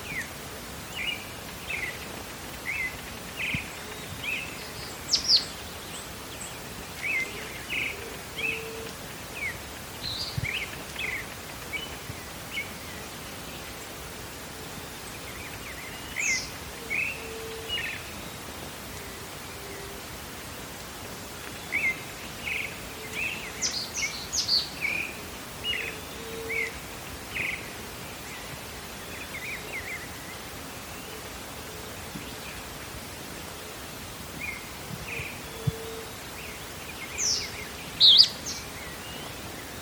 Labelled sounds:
Greenish Elaenia (Myiopagis viridicata)
- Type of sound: calls